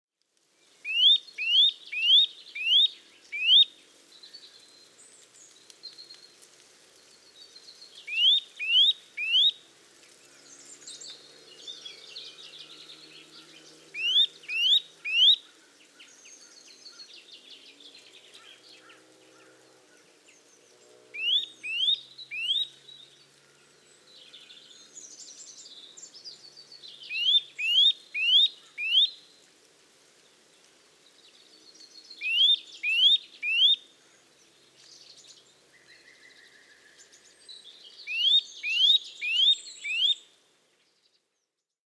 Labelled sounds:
Eurasian Nuthatch (Sitta europaea)
- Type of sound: song
- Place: Cordes-sur-Ciel, Tarn, Occitanie, France
- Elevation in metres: 280
- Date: 2024-03-10 12:00
- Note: High-pass filtered. mixpre3 + 53cm MS parabolic mic